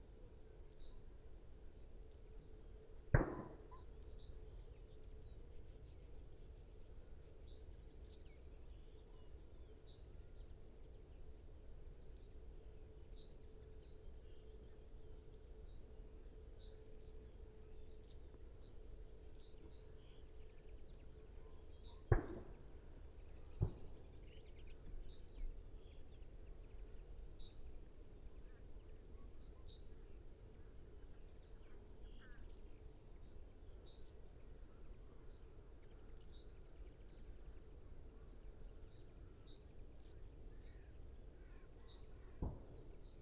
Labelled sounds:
Dunnock (Prunella modularis)
- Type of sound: call